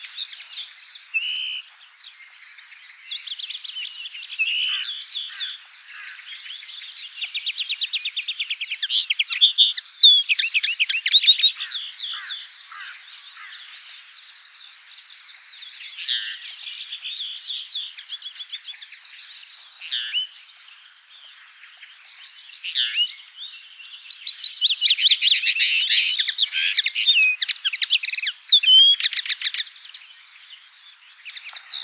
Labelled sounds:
Common Linnet (Linaria cannabina)
- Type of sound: call
- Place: Mousseaux-sur-Seine, Yvelines, Île-de-France, France
- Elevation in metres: 40
- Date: 2017-04-02 09:00